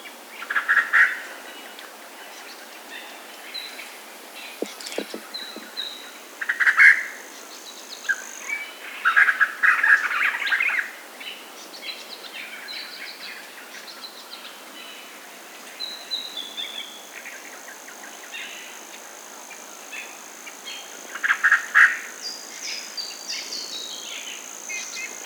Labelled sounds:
Little Greenbul (Eurillas virens)
- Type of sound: call
- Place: Suni camp, Chita Forest, southern Udzungwa Scarp, Tanzania
- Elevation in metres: 1502
- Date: 2019-07-08 17:53